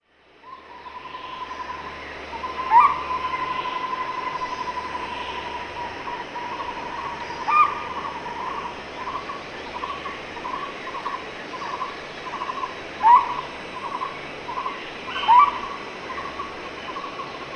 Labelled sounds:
Green-eared Barbet (Psilopogon faiostrictus)
- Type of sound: call
- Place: Road to Waterfall, Khao Soi Dao Wildlife Sanctuary, Thailand
- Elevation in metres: 340
- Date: 2014-06-26 08:15
- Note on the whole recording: Continuation of XC184485